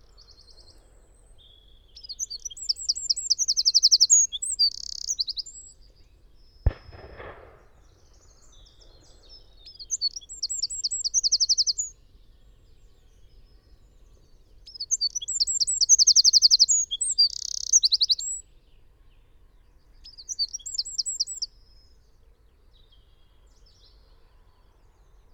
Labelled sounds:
Eurasian Wren (Troglodytes troglodytes)
- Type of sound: song